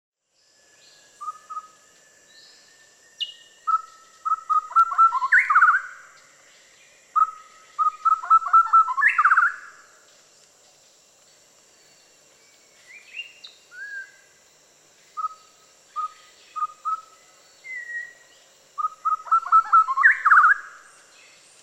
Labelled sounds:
White-crowned Shama (Copsychus stricklandii)
- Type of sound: song
- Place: Rainforest Discovery Center, Sepilok, Sabah, Borneo, Malaysia
- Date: 2017-02-10 10:30